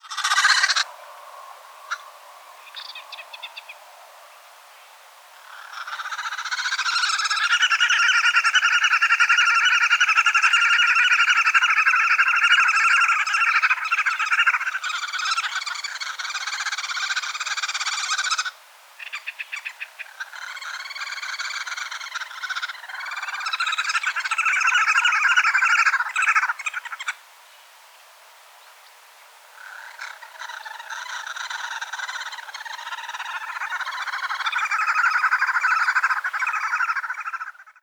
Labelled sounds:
Green Wood Hoopoe (Phoeniculus purpureus)
- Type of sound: call
- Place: Klerksdorp, Southern DC, North West, South Africa
- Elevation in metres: 1400
- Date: 2019-06-07 07:00
- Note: Small group foraging in large tree just at sunrise